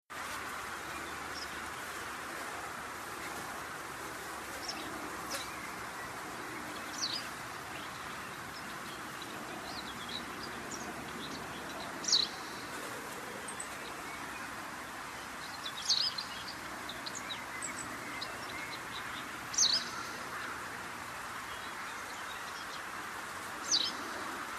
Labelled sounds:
White Wagtail (Motacilla alba)
- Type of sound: song
- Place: Genneper Parken, Eindhoven, Noord-Brabant, Netherlands
- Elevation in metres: 20
- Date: 2019-04-20 11:56